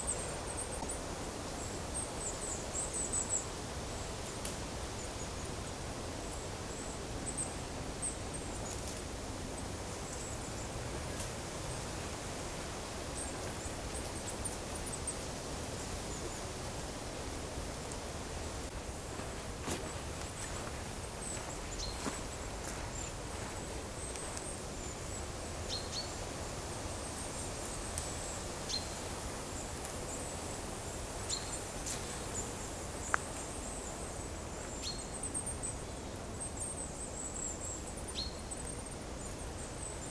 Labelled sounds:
Goldcrest (Regulus regulus)